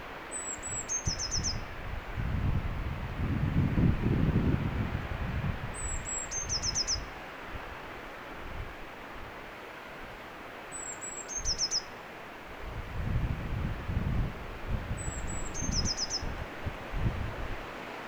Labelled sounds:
Eurasian Blue Tit (Cyanistes caeruleus)
- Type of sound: call